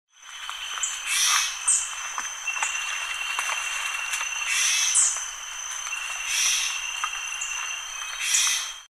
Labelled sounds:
Varied Solitaire (Myadestes coloratus)
- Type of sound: call
- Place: Darien Cana, Panama
- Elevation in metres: 600
- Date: 1995-04-15
- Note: ID certainty 100%. (Archiv. tape 28 side B track 25 seq. A)